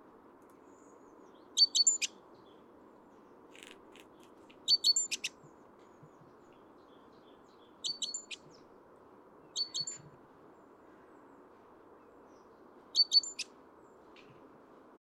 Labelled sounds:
Great Tit (Parus major)
- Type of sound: song